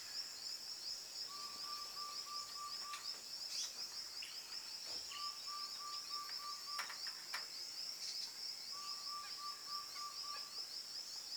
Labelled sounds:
White-spotted Flufftail (Sarothrura pulchra)
- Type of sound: call, song
- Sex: male
- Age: adult
- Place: Lobeke National Park, Petite savanna, Cameroon
- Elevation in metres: 420
- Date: 2019-03-13 09:30
- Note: Same male as XC530216, but three minutes later